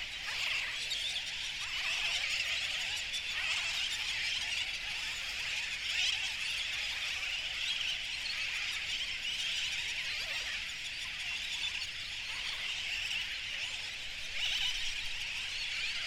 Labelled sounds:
Sooty Tern (Onychoprion fuscatus)
- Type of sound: call